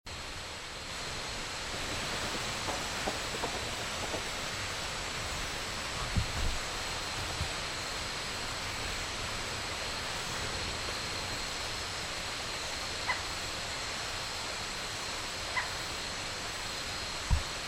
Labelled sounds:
Pompadour Cotinga (Xipholena punicea)
- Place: PNN Chiribiquete, cuñaré, Colombia
- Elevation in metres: 350
- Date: 2000-01-11